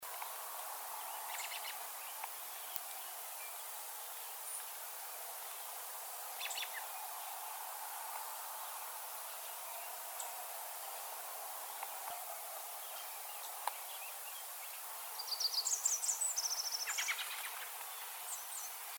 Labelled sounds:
American Robin (Turdus migratorius)
- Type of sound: call
- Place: La Cumbre, Cerro San Felipe, Oaxaca, Mexico
- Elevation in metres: 2740
- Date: 2000-03-17 07:45
- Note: Natural calls from distant individuals. About 2-5 m up in semi-humid pine-oak forest